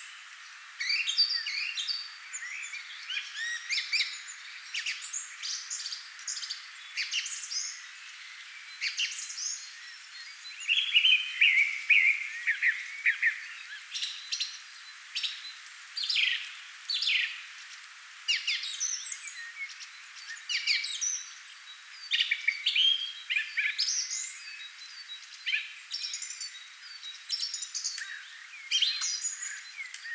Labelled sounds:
Song Thrush (Turdus philomelos)
- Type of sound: song